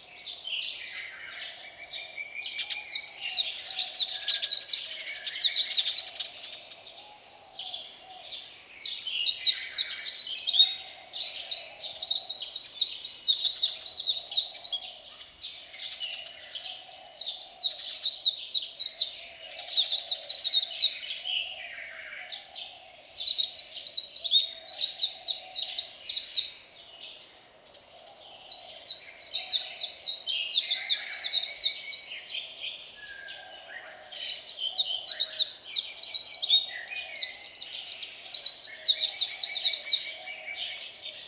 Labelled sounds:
Swinhoe's White-eye (Zosterops simplex)
- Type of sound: dawn song